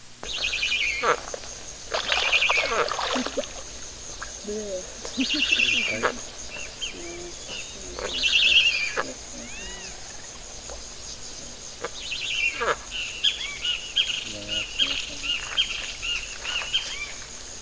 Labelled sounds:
Jabiru (Jabiru mycteria)
- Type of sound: call
- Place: Brazil South of Pocone, Mato Grosso, Brazil
- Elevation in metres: 120
- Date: 1993-11-16